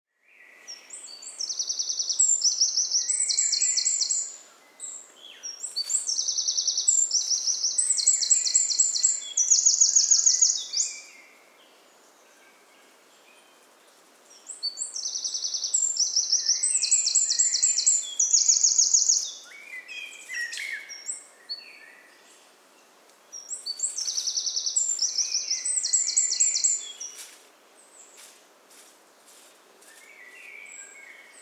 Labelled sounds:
Eurasian Wren (Troglodytes troglodytes)
- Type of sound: song
- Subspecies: hyrcanus
- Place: Makarud, Mazandaran Province, Iran
- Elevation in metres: 1400
- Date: 2022-04-19 18:00